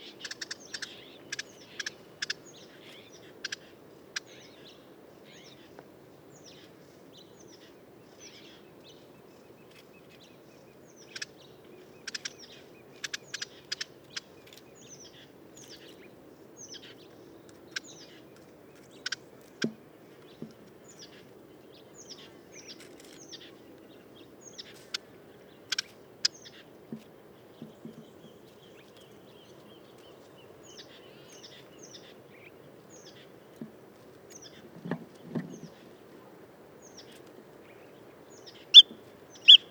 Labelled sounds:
Wrentit (Chamaea fasciata)